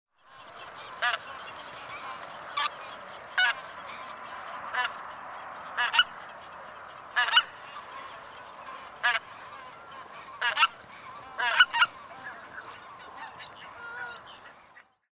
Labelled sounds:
Greater White-fronted Goose (Anser albifrons)
- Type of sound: call
- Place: Hengstdijk, Hulst, Zeeland, Netherlands
- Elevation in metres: 0
- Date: 2019-03-20 13:00
- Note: Calls of two birds flying above the feeding grounds